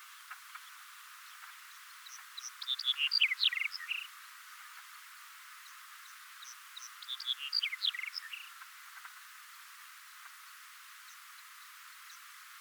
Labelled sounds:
Black-headed Bunting (Emberiza melanocephala)
- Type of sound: song